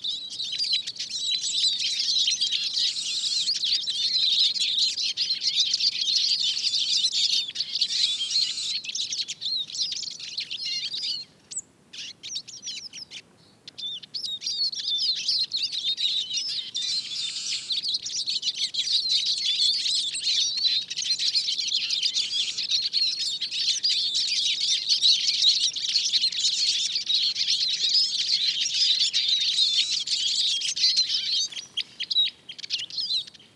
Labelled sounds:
Eurasian Siskin (Spinus spinus)